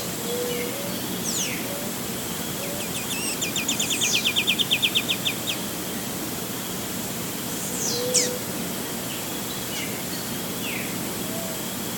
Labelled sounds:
White-winged Becard (Pachyramphus polychopterus)